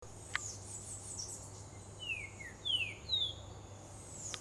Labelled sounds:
Lesser Antillean Saltator (Saltator albicollis)
- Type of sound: song
- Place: Petit Bourg, Petit-Bourg, Basse-Terre, France
- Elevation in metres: 110
- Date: 2015-10-18 11:10